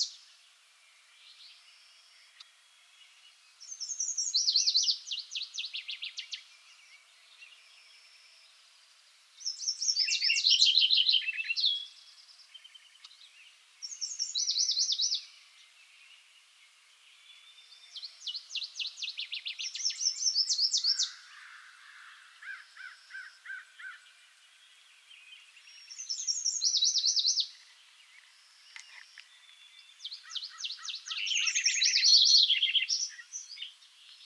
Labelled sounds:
Lincoln's Sparrow (Melospiza lincolnii)
- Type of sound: song